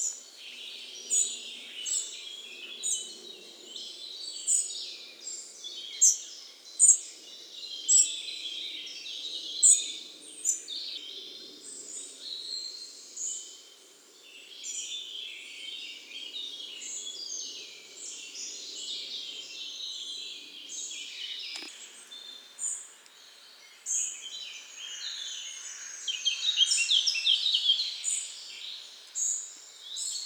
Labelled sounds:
Spotted Flycatcher (Muscicapa striata)
- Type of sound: song